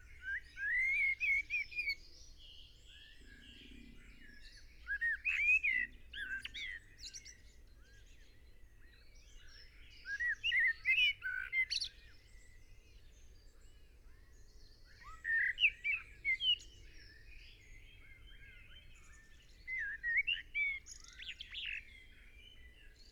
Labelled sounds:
Common Blackbird (Turdus merula)
- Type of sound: song